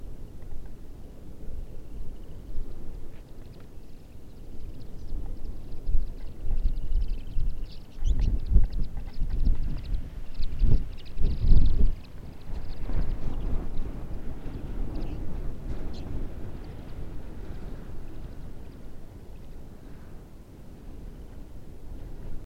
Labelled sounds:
Thick-billed Longspur (Rhynchophanes mccownii)
- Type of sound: call
- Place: Kevin Rim, Toole County, Montana, United States
- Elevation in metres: 1200
- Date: 2015-04-18 14:48